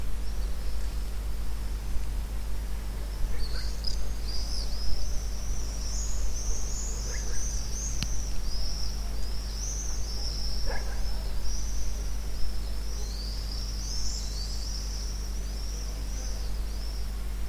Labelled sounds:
Common Swift (Apus apus)
- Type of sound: flight call
- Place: Iași, Iași, Romania
- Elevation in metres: 42
- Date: 2013-05-26 21:30
- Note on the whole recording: Habitat: urban